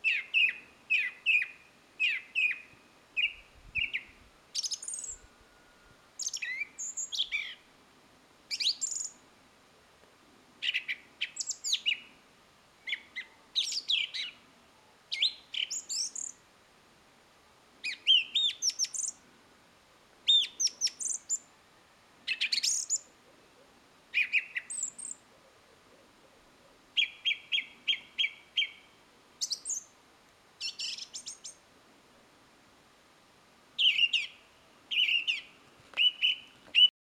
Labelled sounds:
Song Thrush (Turdus philomelos)
- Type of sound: song